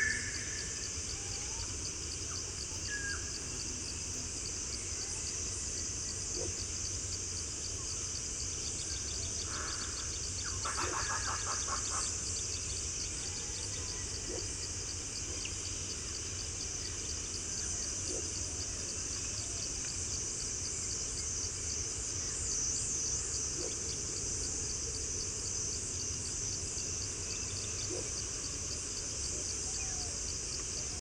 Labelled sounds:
Common Hawk-Cuckoo (Hierococcyx varius)
- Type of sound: song